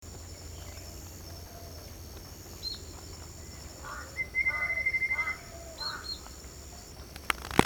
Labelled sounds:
Rufous-fronted Babbler (Cyanoderma rufifrons)
- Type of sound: song
- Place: Bazarghat F.V., Karimganj, Assam, India
- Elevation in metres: 50
- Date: 2014-12-14 08:00
- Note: Heard along with other birds a few feet above the ground among trees along forested track